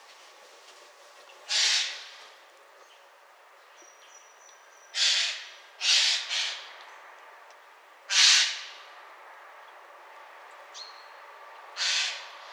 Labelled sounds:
Eurasian Jay (Garrulus glandarius)
- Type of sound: call
- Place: Galez, Hautes-Pyrénées, Occitanie, France
- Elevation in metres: 460
- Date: 2021-12-26 15:34